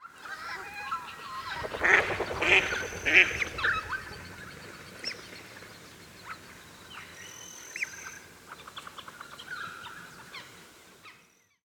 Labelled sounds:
Pacific Black Duck (Anas superciliosa)
- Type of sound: call
- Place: Gilgai Wetland, Pilliga, New South Wales, Australia
- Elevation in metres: 220
- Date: 2020-06-27 16:30
- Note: Calls while taking off